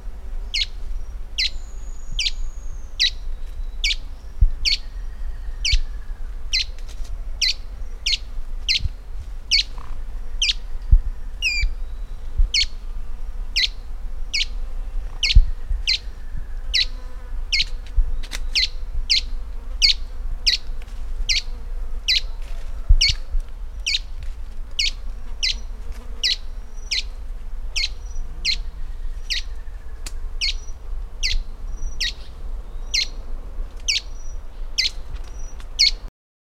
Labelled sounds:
Sooty-fronted Spinetail (Synallaxis frontalis)
- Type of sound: call